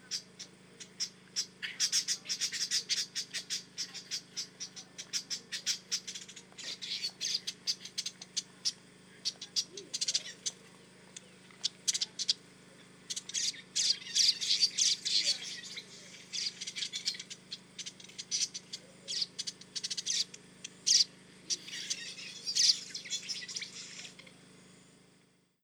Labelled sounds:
Village Weaver (Ploceus cucullatus)
- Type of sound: call